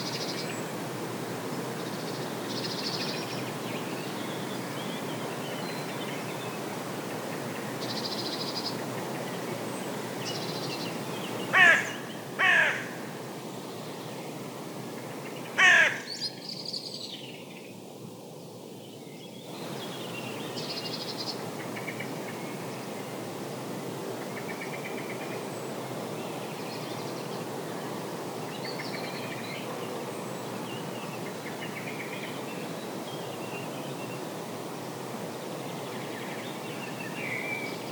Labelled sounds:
Common Blackbird (Turdus merula)
- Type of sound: alarm call